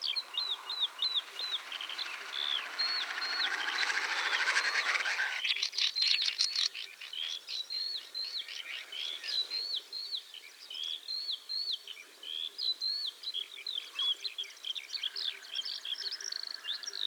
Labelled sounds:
Swinhoe's Snipe (Gallinago megala)
- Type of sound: song